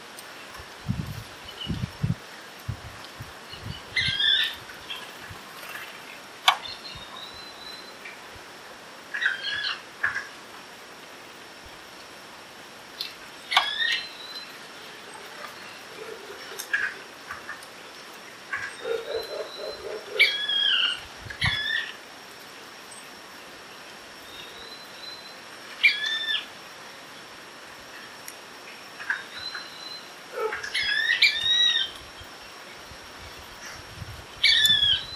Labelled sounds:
Narrow-billed Woodcreeper (Lepidocolaptes angustirostris)